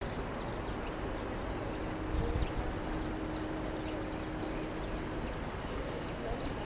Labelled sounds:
Arabian Golden Sparrow (Passer euchlorus)
- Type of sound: call
- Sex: male
- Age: adult
- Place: Abu Arish, Abo Arish, Jazan, Saudi Arabia
- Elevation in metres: 70
- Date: 2020-07-26 07:30
- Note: A flock of 30 were observed in the same location during the afternoon on the previous day. We returned the next morning to try to get vocalizations. Only one individual was seen, but thankfully he gave a few chirps before flying off